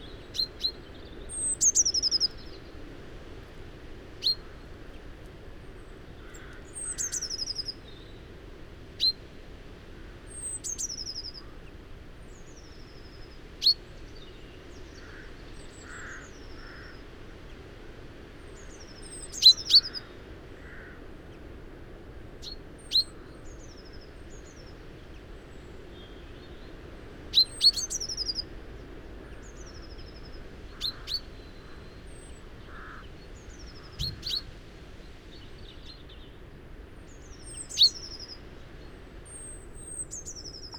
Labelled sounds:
Eurasian Blue Tit (Cyanistes caeruleus)
- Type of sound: call